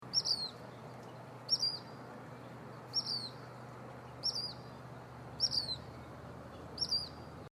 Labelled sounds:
Black Phoebe (Sayornis nigricans)
- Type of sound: song
- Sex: male
- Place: Yuma East Wetlands, Yuma, Arizona, United States
- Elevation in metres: 40
- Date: 2016-05-23 05:00
- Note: About 15ft away on a railing. Sings from this same spot every morning before dawn